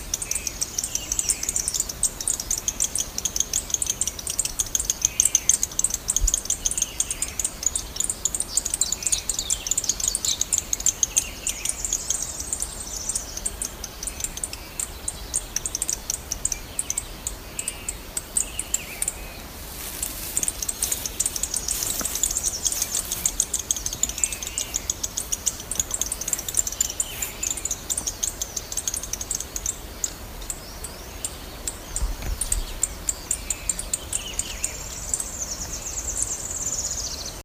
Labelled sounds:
Little Thornbird (Phacellodomus sibilatrix)
- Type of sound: call